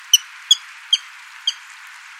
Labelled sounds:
Water Rail (Rallus aquaticus)
- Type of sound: call
- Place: Alter Flugplatz in Frankfurt-Bonames (near Frankfurt am Main), Darmstadt, Hessen, Germany
- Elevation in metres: 100
- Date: 2018-11-13 10:00